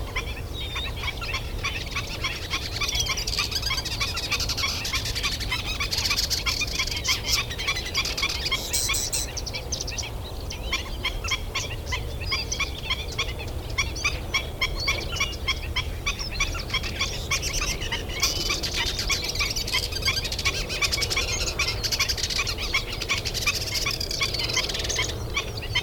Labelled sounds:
Black-winged Stilt (Himantopus himantopus)
- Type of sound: alarm call